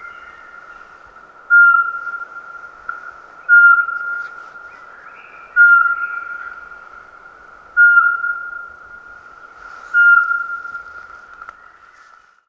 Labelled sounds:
Eurasian Pygmy Owl (Glaucidium passerinum)
- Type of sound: song